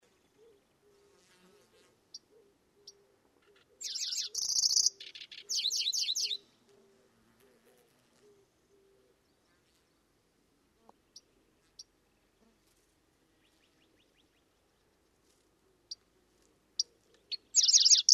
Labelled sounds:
Pallas's Grasshopper Warbler (Helopsaltes certhiola)
- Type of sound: song
- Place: Hulunbeier Shi, Neimenggu Zizhiqu, China
- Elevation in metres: 730
- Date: 2017-07-10 19:00
- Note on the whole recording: Not edited. Part of a longer recording. Bird sitting still & singing from about 1.5 metres up dense grass and scrub. Locally common & one of 10+ different Pallas's Grasshopper Warblers that I sound recorded at this site during 4-13 July 2017